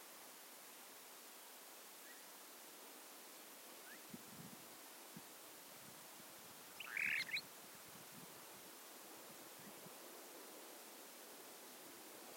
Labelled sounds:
Phainopepla (Phainopepla nitens)